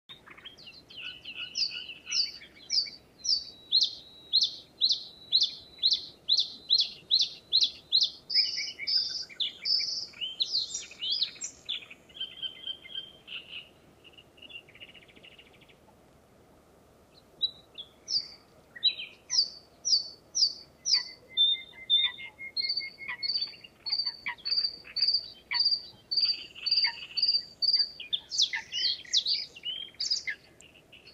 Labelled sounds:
Bluethroat (Luscinia svecica)
- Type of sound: song
- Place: Oder-Spree (Wulfersdorfer Teich), Brandenburg, Germany
- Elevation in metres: 40
- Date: 2016-04-30 04:00